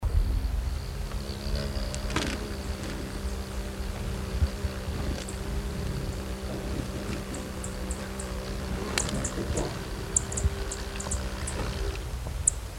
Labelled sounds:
White-bellied Woodstar (Chaetocercus mulsant)
- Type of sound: hum
- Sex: male
- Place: Zamora-Chinchipe: Reserva Tapichalaca, Ecuador
- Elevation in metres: 2450
- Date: 2004-02-02 09:05
- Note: At feeders at house on clearing in humid forest